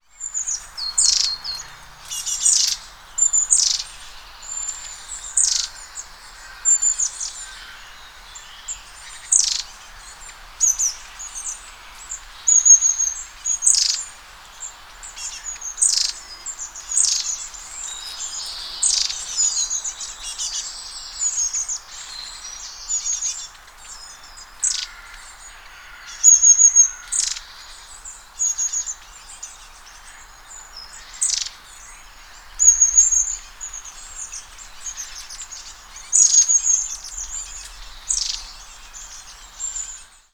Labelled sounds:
Long-tailed Tit (Aegithalos caudatus)
- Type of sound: call
- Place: East Hertfordshire District, Hertfordshire, England, United Kingdom
- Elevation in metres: 90
- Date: 2023-06-07 05:34